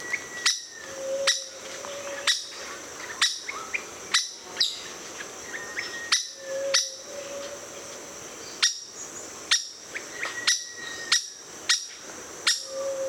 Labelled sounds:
Streaked Flycatcher (Myiodynastes maculatus)
- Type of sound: call
- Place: Guatemala, French Guiana
- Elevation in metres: 20
- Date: 2023-01-29 07:55